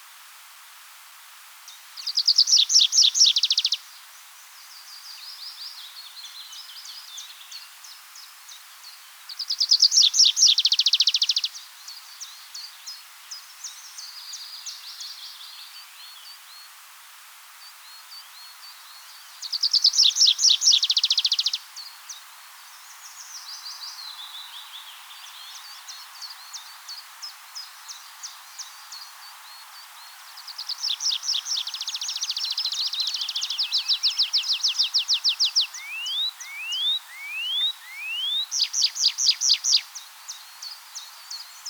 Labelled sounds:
Tree Pipit (Anthus trivialis)
- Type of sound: song
- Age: adult
- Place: Haspelmoor, Oberbayern, Bayern, Germany
- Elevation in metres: 550
- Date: 2018-04-17 08:30